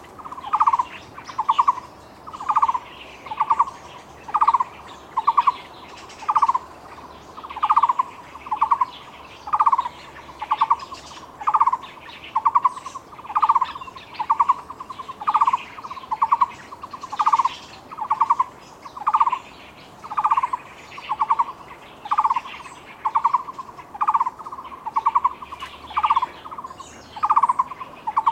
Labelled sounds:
Taiwan Barbet (Psilopogon nuchalis)
- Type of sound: song